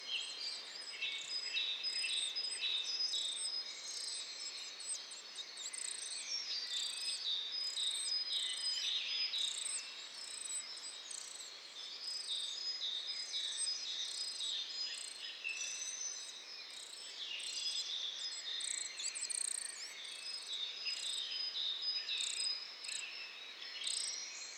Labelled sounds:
Coal Tit (Periparus ater)
- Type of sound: call, song
- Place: Ville-d'Avray, Hauts-de-Seine, Île-de-France, France
- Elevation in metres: 130
- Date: 2020-03-20 06:30